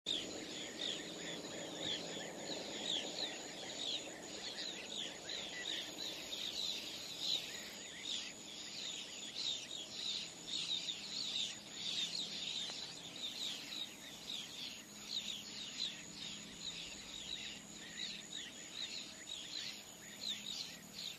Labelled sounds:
Whiskered Tern (Chlidonias hybrida)
- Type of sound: alarm call, begging call, call, flight call
- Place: brazo del este, sevilla, andalucía, Spain
- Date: 2015-08-01